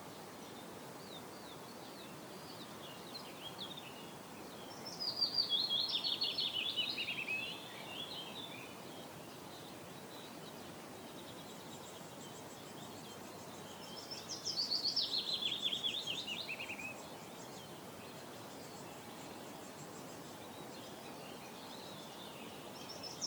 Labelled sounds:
Willow Warbler (Phylloscopus trochilus)
- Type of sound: song